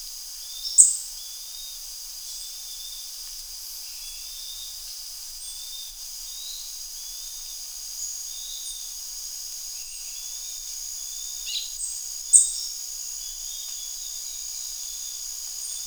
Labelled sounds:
Fiery-throated Fruiteater (Pipreola chlorolepidota)
- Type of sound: call